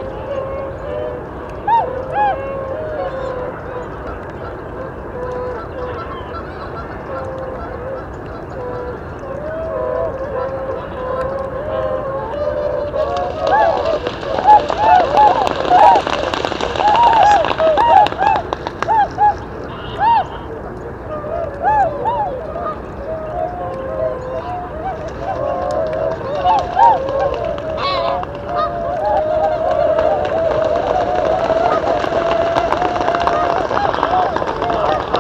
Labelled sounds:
Tundra Swan (Cygnus columbianus)
- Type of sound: call